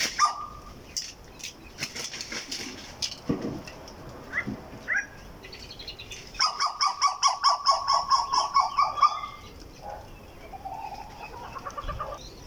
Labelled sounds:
Western Plantain-eater (Crinifer piscator)
- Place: Gwarinpa Estate, Abuja, Federal Capital Territory, Nigeria
- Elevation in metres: 460
- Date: 2020-12-15 11:00